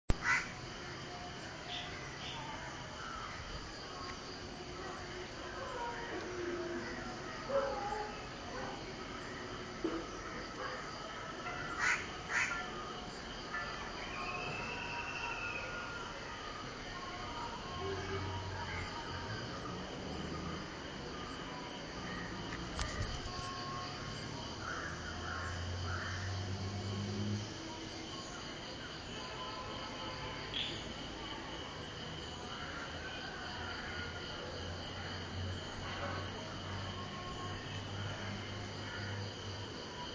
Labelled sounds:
House Crow (Corvus splendens)
- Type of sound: call
- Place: Thiruvananthapuram, Thiruvananthapuram, Kerala, India
- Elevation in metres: 50
- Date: 2012-04-15 06:30